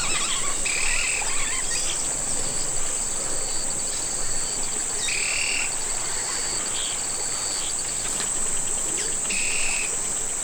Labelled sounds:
Yellow Tyrannulet (Capsiempis flaveola)
- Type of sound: call
- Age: adult
- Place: Playón Rio Orteguaza - Vereda Canelos, Colombia
- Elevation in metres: 240
- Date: 2023-09-03 07:00